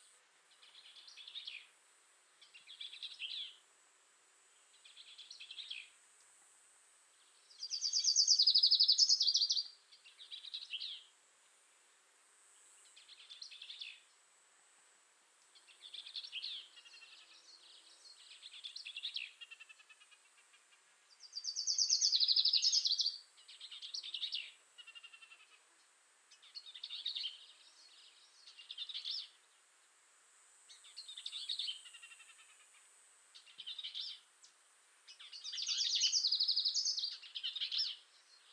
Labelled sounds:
Lucy's Warbler (Leiothlypis luciae)
- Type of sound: song